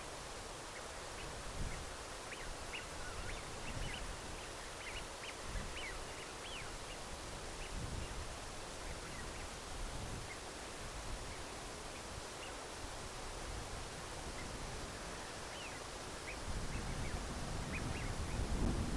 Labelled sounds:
Eurasian Wigeon (Mareca penelope)
- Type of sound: nocturnal flight call
- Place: Arrondissement de Mamers (near Saint-Célerin), Sarthe, Pays de la Loire, France
- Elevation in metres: 100
- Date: 2024-03-15 22:30